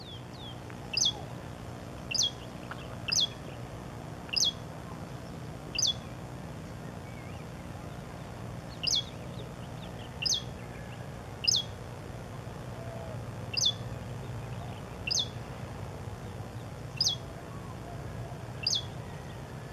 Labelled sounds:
Singing Cisticola (Cisticola cantans)
- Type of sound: call
- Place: Orodara, Kenedougou, Hauts-Bassins, Burkina Faso
- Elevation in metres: 550
- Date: 2018-11-25 06:30
- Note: In savannah scrub. Possibly Singing cisticola